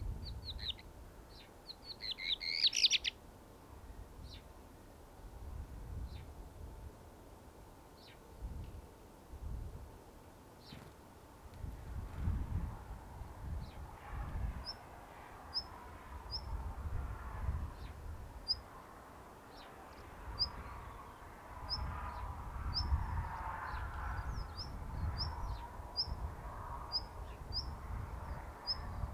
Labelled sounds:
Black Redstart (Phoenicurus ochruros)